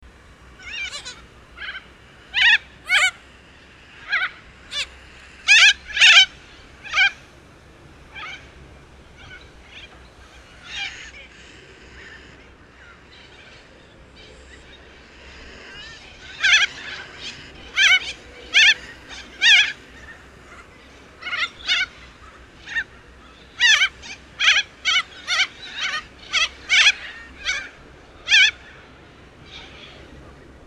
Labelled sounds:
Long-billed Corella (Cacatua tenuirostris)
- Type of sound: call
- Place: Echuca Regional Park, Echuca, Victoria, Australia
- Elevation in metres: 100
- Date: 2016-01-12 20:40
- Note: calls from a couple of birds at the edge of a much larger flock. Most of the birds (including the ones recorded) were on the ground foraging on a manicured grassy area, but near a lake with tall trees ringing it